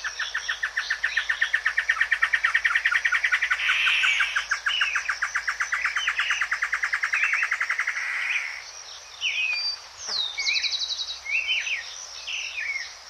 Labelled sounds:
Great Antshrike (Taraba major)
- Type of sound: song